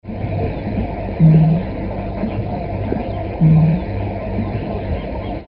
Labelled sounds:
Pinnated Bittern (Botaurus pinnatus)
- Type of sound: call
- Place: 25 de Mayo, Buenos Aires, Argentina
- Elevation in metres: 25
- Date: 1984-12-30